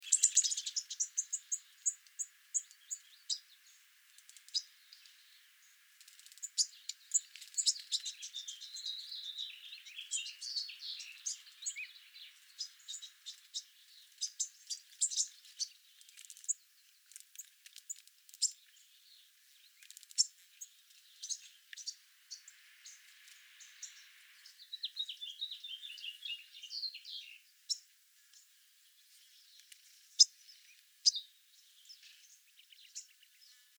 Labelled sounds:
Lucy's Warbler (Leiothlypis luciae)
- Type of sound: call
- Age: adult
- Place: San Bernardino National Wildlife Refuge, Cochise County, Arizona, United States
- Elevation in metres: 1100
- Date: 2020-04-10 11:47
- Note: chips and seeps of three and then two chasing and physically contesting something, presumably territory in a mesquite bosque; a couple of typical call notes after 0:30